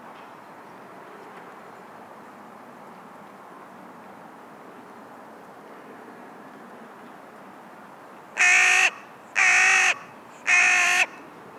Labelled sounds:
Carrion Crow (Corvus corone)
- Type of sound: call